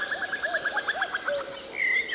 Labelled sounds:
Common Cuckoo (Cuculus canorus)
- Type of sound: call, flight call
- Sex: female
- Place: Dampierre-en-Yvelines, Yvelines, Île-de-France, France
- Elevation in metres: 100
- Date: 2020-05-14 05:30